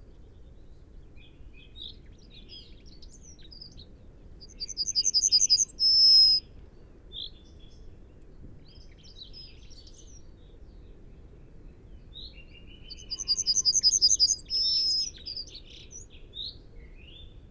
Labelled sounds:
Yellowhammer (Emberiza citrinella)
- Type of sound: song